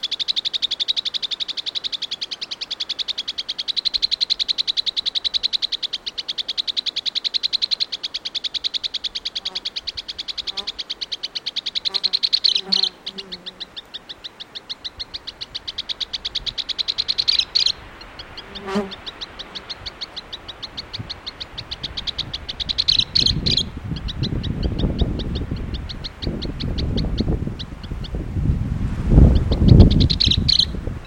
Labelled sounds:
Patagonian Forest Earthcreeper (Upucerthia saturatior)
- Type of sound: alarm call
- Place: Lonquimay, Malleco Province, Araucania, Chile
- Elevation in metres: 1600
- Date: 2014-01-05 15:30
- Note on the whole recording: Response to playback - all vocalizations from the same individual